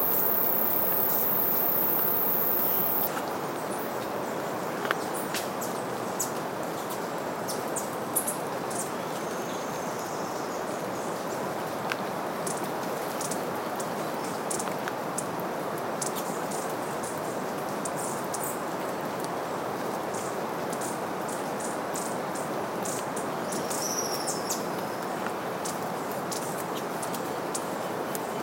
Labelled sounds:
Violet-headed Hummingbird (Klais guimeti)